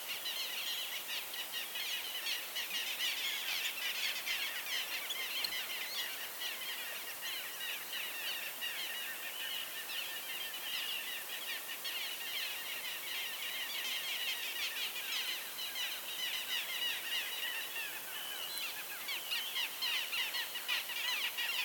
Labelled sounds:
Little Gull (Hydrocoloeus minutus)